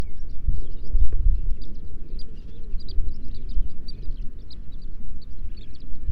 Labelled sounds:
Little Stint (Calidris minuta)
- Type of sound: flight call
- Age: juvenile
- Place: Tacumshin Lake (East End), County Wexford, Ireland
- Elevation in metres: 0
- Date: 2022-09-25 10:30
- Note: Several birds observed